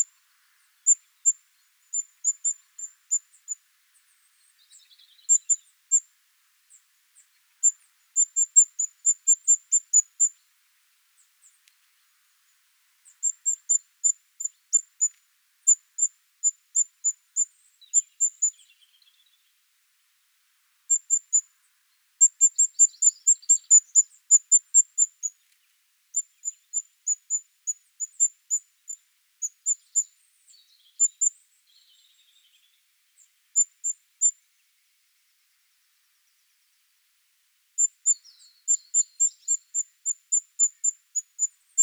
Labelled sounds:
Common Firecrest (Regulus ignicapilla)
- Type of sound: call